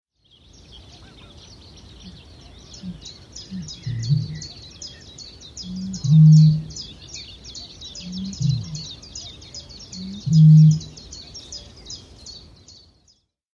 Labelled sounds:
Eurasian Bittern (Botaurus stellaris)
- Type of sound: song
- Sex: male
- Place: k2p13, Meijendel, Wassenaar, ZH, Netherlands
- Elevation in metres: 4
- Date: 2011-06-12 05:05
- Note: Recording distance c. 15 m. [52.129, 4.316]